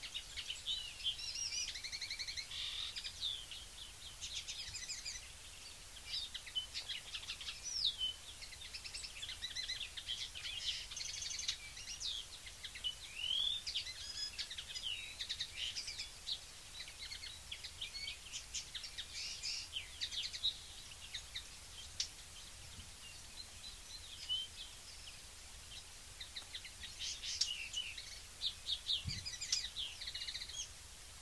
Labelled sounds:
Common Linnet (Linaria cannabina)